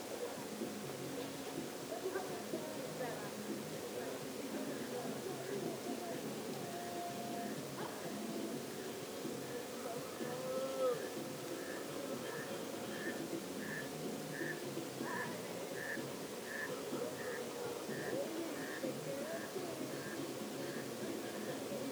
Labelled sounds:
Mallard (Anas platyrhynchos)
- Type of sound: nocturnal flight call
- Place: Solsonès (near Solsona), Lleida, Catalunya, Spain
- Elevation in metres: 700
- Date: 2021-01-30 01:00
- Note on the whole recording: Recorded using Song meter mini set up for NOCMIG night recording. Suburban habitat with groves and some fields